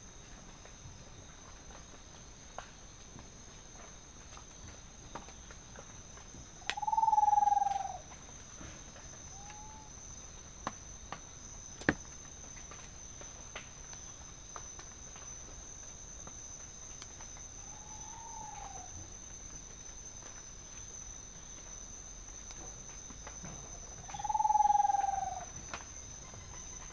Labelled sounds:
Choco Screech Owl (Megascops centralis)